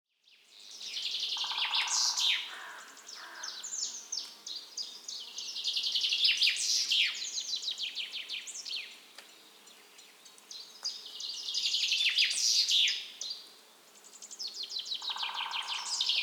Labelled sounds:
Common Chaffinch (Fringilla coelebs)
- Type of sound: song
- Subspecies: transcaspia
- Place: Darkesh, Maneh Va Samalqan, North Khorasan Province, Iran
- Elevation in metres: 1600
- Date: 2022-04-29 18:35